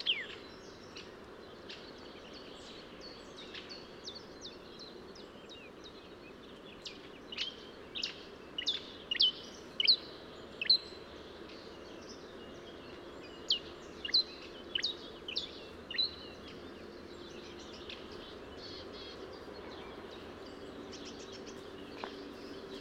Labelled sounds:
Marsh Warbler (Acrocephalus palustris)
- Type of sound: song